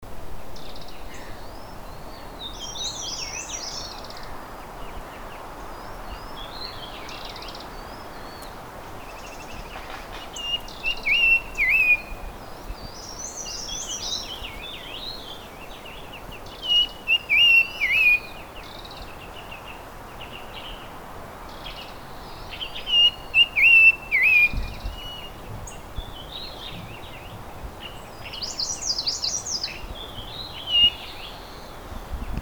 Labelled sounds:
Spectacled Barwing (Actinodura ramsayi)
- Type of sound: song
- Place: Yuxi, Yunnan, China
- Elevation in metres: 1700
- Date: 2023-03-21 09:30